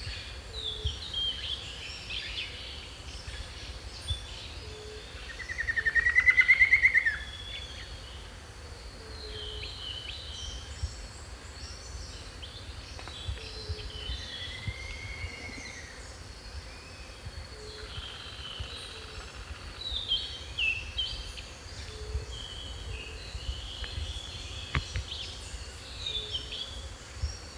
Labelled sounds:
Rusty-breasted Antpitta (Grallaricula ferrugineipectus)
- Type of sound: song